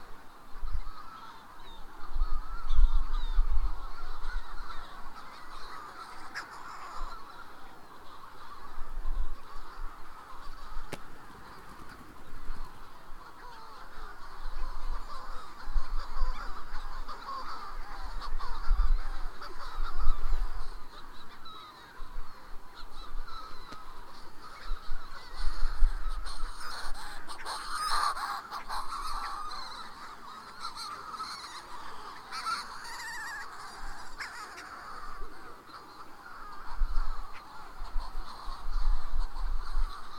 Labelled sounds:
Manx Shearwater (Puffinus puffinus)